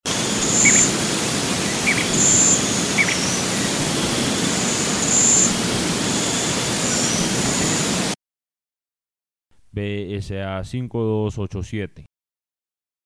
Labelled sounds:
Northern White-fringed Antwren (Formicivora intermedia)
- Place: PNN Tayrona, sectores Cañaveral y Arrecifes, Colombia
- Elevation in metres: 155
- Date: 1996-01-09